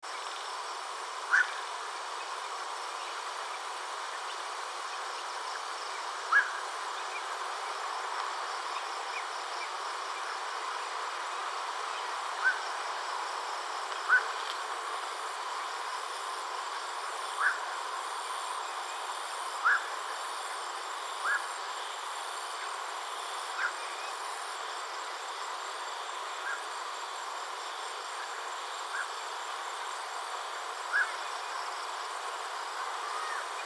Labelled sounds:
Black-crowned Night Heron (Nycticorax nycticorax)
- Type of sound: flight call
- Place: Jurong Lake Gardens, Singapore
- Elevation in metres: 0
- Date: 2021-03-30 19:30